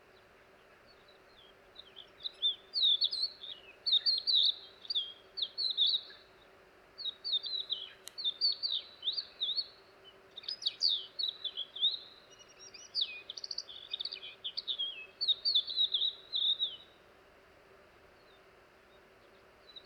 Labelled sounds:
Crested Lark (Galerida cristata)
- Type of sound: song
- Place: Dahme-Spreewald (near Schönefeld), Brandenburg, Germany
- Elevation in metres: 50
- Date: 2020-04-26 06:21